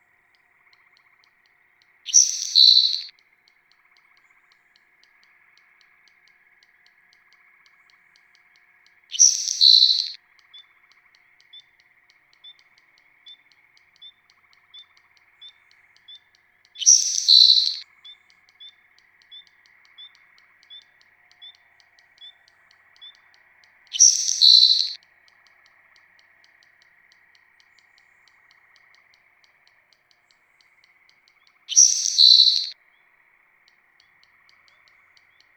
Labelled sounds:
Nelson's Sparrow (Ammospiza nelsoni)
- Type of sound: song